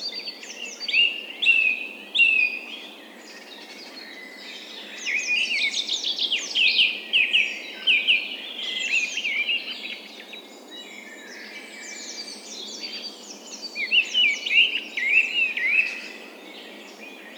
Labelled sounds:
Song Thrush (Turdus philomelos)
- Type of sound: song